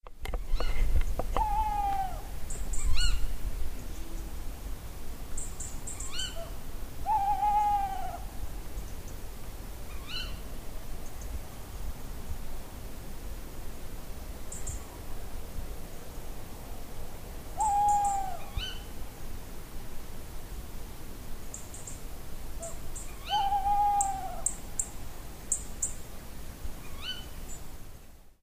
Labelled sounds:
Tawny Owl (Strix aluco)
- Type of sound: call
- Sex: female, male
- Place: Mendip (near Meare), Somerset, England, United Kingdom
- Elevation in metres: 10
- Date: 2014-08-20 05:30
- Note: Male and female calling just before dawn from garden with tall trees